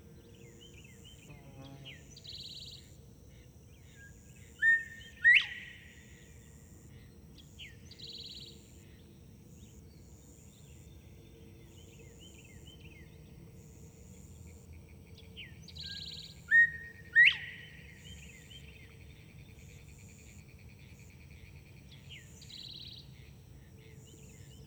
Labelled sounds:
Northern Bobwhite (Colinus virginianus)
- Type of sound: song